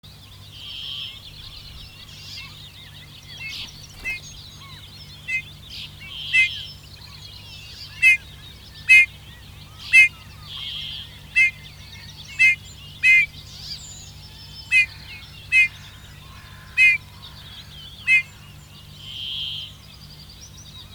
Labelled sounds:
Eurasian Bullfinch (Pyrrhula pyrrhula)
- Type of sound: call
- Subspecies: pyrrhula
- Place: Zapolyarnyy rayon, Nenetskiy, Russian Federation
- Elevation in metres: 0
- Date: 2017-06-22 22:30